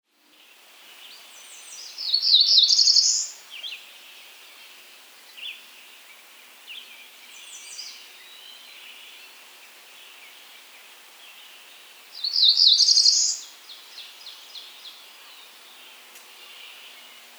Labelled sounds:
Cerulean Warbler (Setophaga cerulea)
- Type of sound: song
- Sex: male
- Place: George Montgomery Sanctuary, Brome-Missisquoi, Québec, Canada
- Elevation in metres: 70
- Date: 2016-05-25 06:59
- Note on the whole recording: One male singing and changing perch frequently in the canopy. Habitat: mature deciduous forest